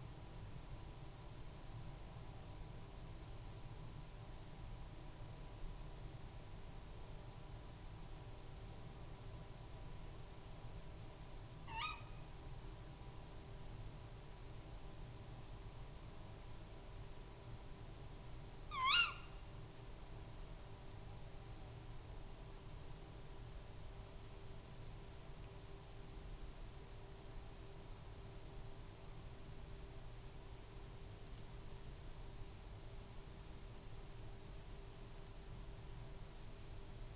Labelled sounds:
Tawny Owl (Strix aluco)